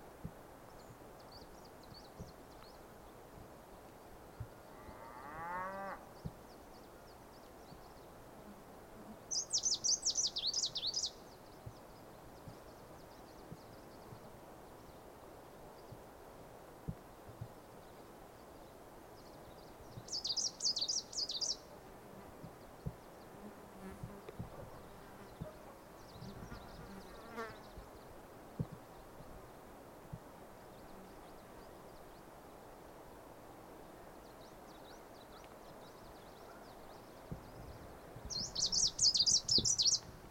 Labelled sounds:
Greenish Warbler (Phylloscopus trochiloides)
- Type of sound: song